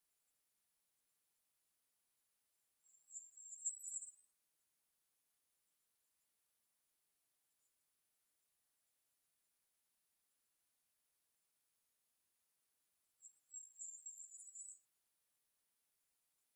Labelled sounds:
Golden-crowned Kinglet (Regulus satrapa)
- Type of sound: song